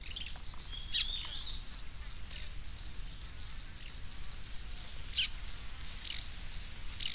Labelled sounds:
Yellow-bellied Seedeater (Sporophila nigricollis)
- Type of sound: call
- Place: Boa Nova dry area, Bahia, Brazil
- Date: 2004-02-04 09:30
- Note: ID certainty 100%. (Archiv. tape 307 side A track 10 seq. A)